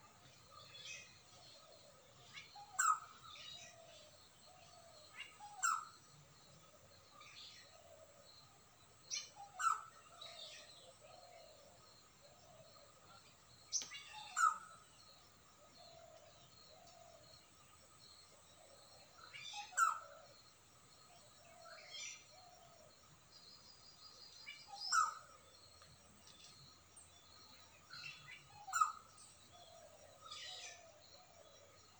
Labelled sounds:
Black-hooded Oriole (Oriolus xanthornus)
- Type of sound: call
- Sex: male
- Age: adult
- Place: Sahyadri Conservation & Research Organization, Shirgaon, India
- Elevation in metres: 60
- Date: 2022-09-23 03:30
- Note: An individual roaming within lower canopy and calling